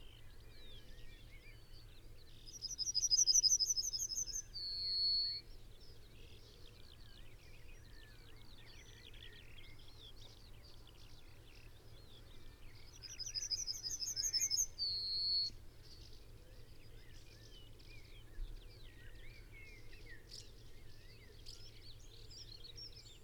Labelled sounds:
Yellowhammer (Emberiza citrinella)
- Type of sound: song
- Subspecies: citrinella
- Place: Ryedale District, (near Helperthorpe), North Yorkshire, England, United Kingdom
- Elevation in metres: 80
- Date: 2019-06-08 07:57